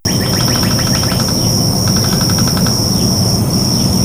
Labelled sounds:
Downy Woodpecker (Dryobates pubescens)
- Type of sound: drumming
- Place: La Porte, Texas, United States
- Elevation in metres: 4
- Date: 2010-06-22
- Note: normalized